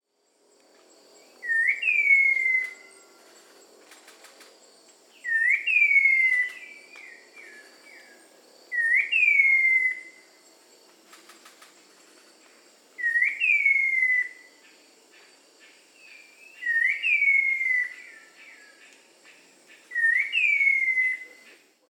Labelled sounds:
Large Wren-Babbler (Turdinus macrodactylus)
- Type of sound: subsong
- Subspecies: macrodactylus
- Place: Jenut Muda, Taman Negara Pahang, Malaysia
- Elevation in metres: 80
- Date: 2023-08-28 18:00